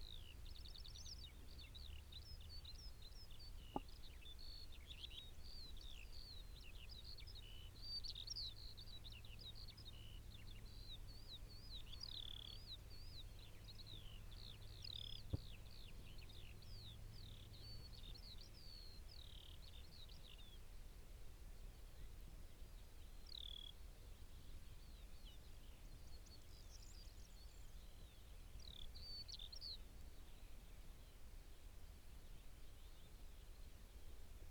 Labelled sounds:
Eurasian Skylark (Alauda arvensis)
- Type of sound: song